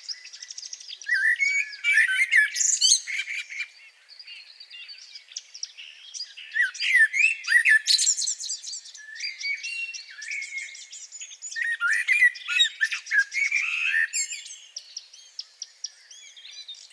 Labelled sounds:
Common Blackbird (Turdus merula)
- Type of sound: song